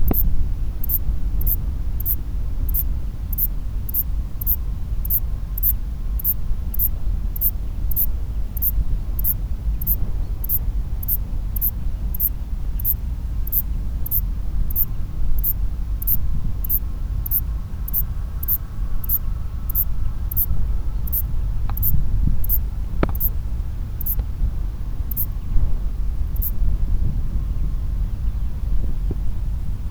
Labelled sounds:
Ephippiger diurnus
- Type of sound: calling song
- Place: Paris-Vatry Airport (near Vassimont-et-Chapelaine), Marne, Grand Est, France
- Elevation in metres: 180
- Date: 2022-10-04 10:30